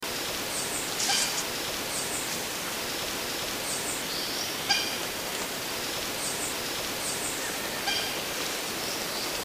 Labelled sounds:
Bicolored Hawk (Accipiter bicolor)
- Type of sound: call
- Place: Viçosa, Minas Gerais, Brazil
- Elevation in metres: 800
- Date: 2012-09-22 07:30